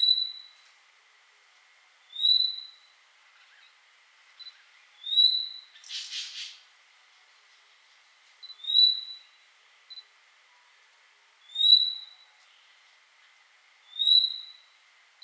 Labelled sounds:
White-crowned Robin-Chat (Cossypha albicapillus)
- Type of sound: call